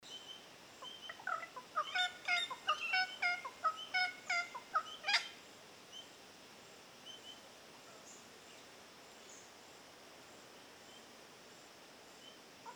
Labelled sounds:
Little Wattlebird (Anthochaera chrysoptera)
- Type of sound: call, song
- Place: Brisbane Water National Park, New South Wales, Australia
- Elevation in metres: 140
- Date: 2014-01-19 13:00